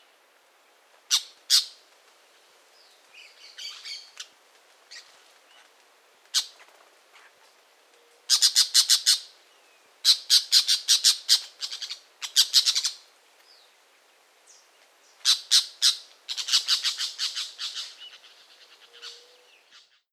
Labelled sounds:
Orange-chinned Parakeet (Brotogeris jugularis)
- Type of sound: call
- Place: Mana Dulce, Cundinamarca, Colombia
- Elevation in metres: 380
- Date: 2018-07-23 11:00